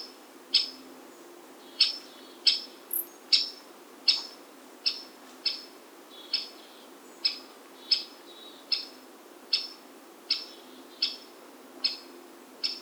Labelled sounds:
Great Spotted Woodpecker (Dendrocopos major)
- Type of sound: alarm call